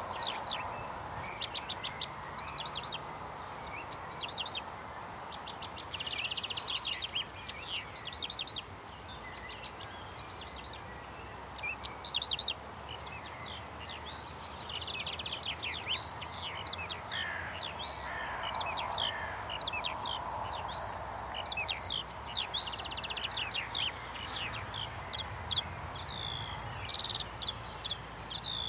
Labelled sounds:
Eurasian Skylark (Alauda arvensis)
- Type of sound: song